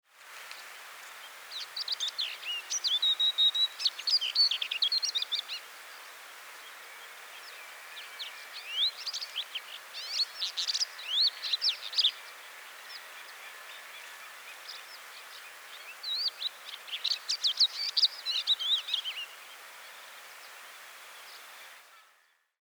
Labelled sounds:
Crested Lark (Galerida cristata)
- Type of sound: song
- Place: Oued Souss, Morocco
- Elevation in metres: 3
- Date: 2014-02-28 17:30